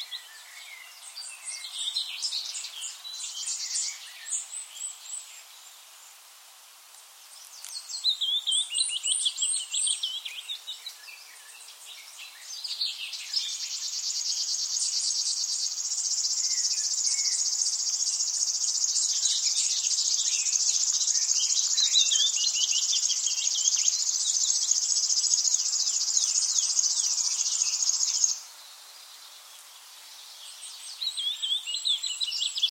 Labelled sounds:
River Warbler (Locustella fluviatilis)
- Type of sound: song